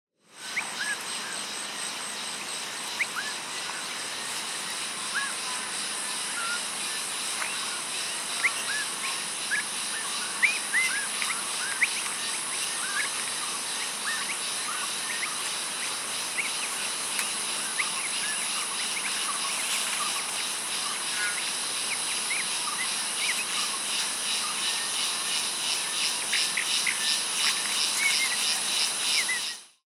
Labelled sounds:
Malayan Partridge (Arborophila campbelli)
- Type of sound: call
- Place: Fraser's Hill, Pahang, Malaysia
- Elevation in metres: 1200
- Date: 2019-09-12 16:00
- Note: Soft calls from a small group feeding on the roadside